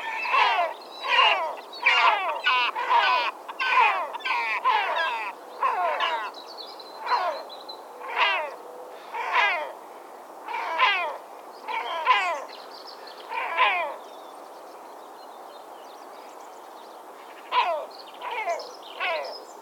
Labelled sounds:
Great Black-backed Gull (Larus marinus)
- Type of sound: call